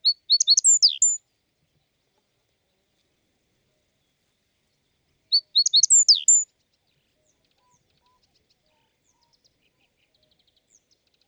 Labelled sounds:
Japanese Reed Bunting (Emberiza yessoensis)
- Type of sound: song